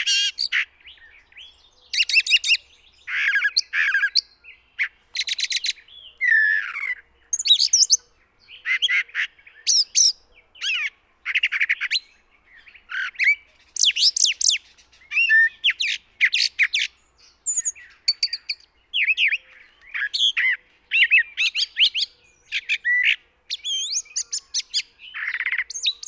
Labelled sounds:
Brown Thrasher (Toxostoma rufum)
- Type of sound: song